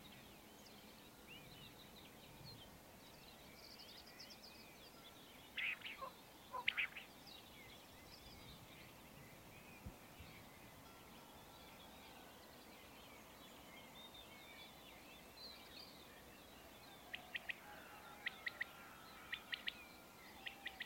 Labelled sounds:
Common Quail (Coturnix coturnix)
- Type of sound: song